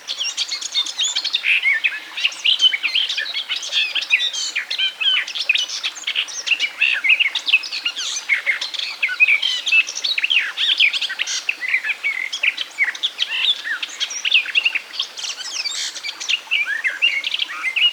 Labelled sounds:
Garden Warbler (Sylvia borin)
- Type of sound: song